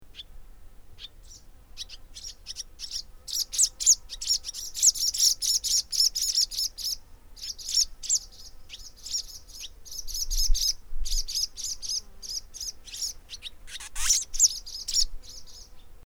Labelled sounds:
Barn Swallow (Hirundo rustica)
- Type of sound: call, flight call
- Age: adult, juvenile
- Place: Aberdaron, Gwynedd, Wales, United Kingdom
- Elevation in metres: 50
- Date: 2022-07-08 17:30
- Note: Calls from fledged juveniles followed by adults mobbing the recordist